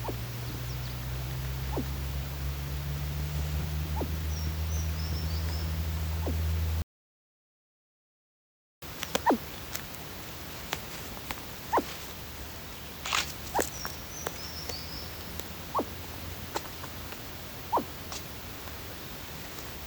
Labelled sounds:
Mikado Pheasant (Syrmaticus mikado)
- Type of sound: call